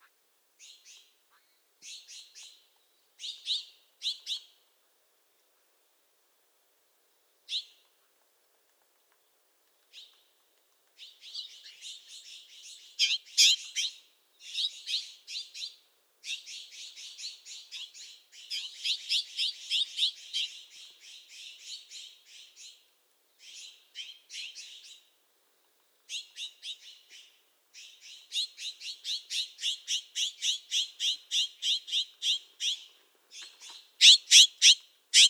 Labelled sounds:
Mexican Jay (Aphelocoma wollweberi)
- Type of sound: call